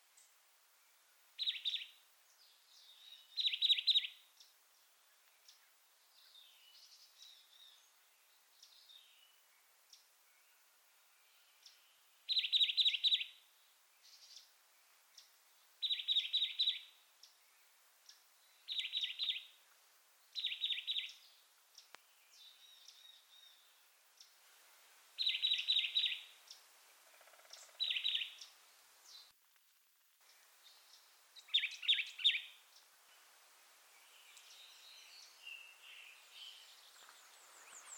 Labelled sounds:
Oak Titmouse (Baeolophus inornatus)
- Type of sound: song